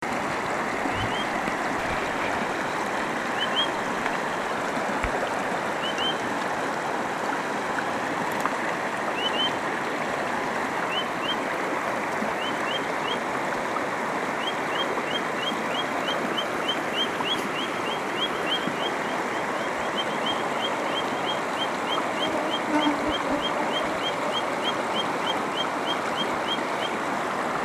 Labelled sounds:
Grey-tailed Tattler (Tringa brevipes)
- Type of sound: alarm call, call
- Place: Momskiy Natsional'nyy Ulus, Sakha Republic, Russian Federation
- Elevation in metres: 1200
- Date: 2021-06-27 09:00